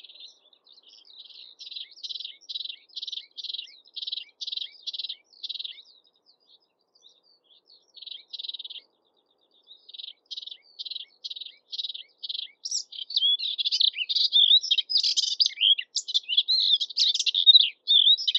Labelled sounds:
Melodious Warbler (Hippolais polyglotta)
- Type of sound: song